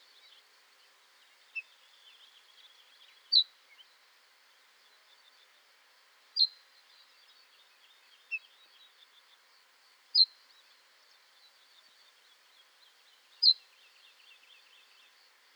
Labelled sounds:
Ortolan Bunting (Emberiza hortulana)